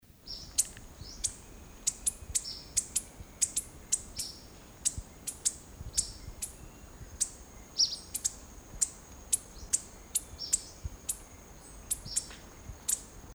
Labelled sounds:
Yellow-throated Bush Tanager (Chlorospingus flavigularis)
- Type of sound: call
- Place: 2.7km E Alto Tambo, Esmeraldas, Ecuador
- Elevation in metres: 890
- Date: 1997-07-28 09:35